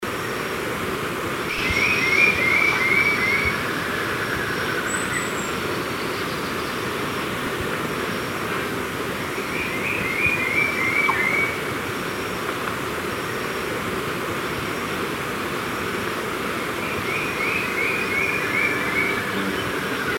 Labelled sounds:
Red-billed Scythebill (Campylorhamphus trochilirostris)
- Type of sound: song
- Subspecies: napensis
- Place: Zamora-Chinchipe: 3 km E Paquisha, Ecuador
- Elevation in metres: 980
- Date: 1990-09-24